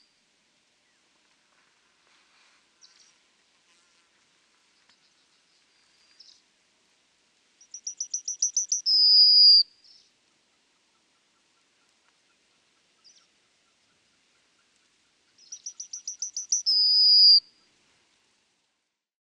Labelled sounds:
Pine Bunting (Emberiza leucocephalos)
- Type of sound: song